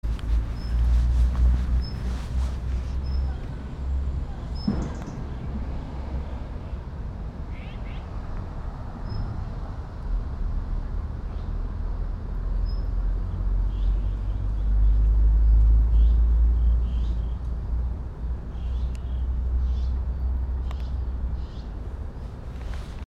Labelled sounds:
Slaty-blue Flycatcher (Ficedula tricolor)
- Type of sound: call
- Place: Beijing, Tsinghua University Campus, China
- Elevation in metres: 50
- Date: 2015-09-11 14:00